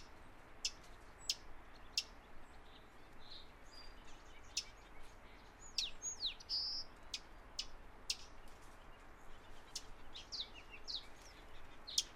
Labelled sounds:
Sooty Fox Sparrow (Passerella unalaschcensis)